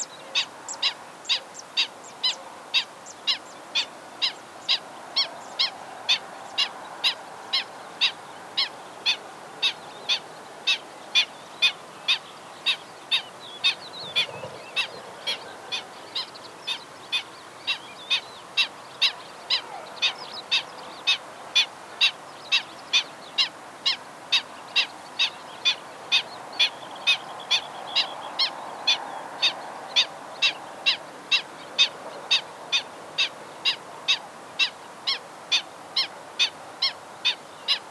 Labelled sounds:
Black-winged Stilt (Himantopus himantopus)